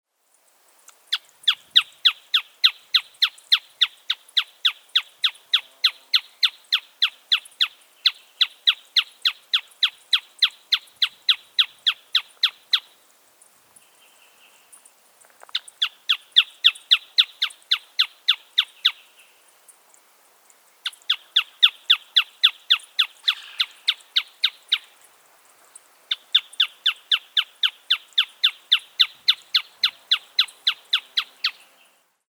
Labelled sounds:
Ochre-flanked Tapaculo (Eugralla paradoxa)
- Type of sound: song
- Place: PN Villarrica, IX Region, Chile
- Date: 2003-02-28